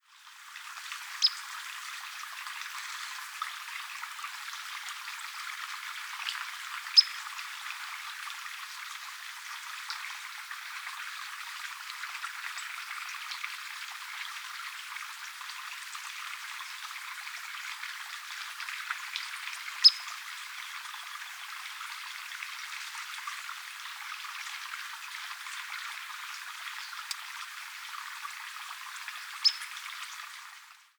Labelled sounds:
Buff-winged Cinclodes (Cinclodes fuscus)
- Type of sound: call
- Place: Av. Los Condores, Farrellones, Chile
- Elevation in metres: 2600
- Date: 2016-03-12 17:30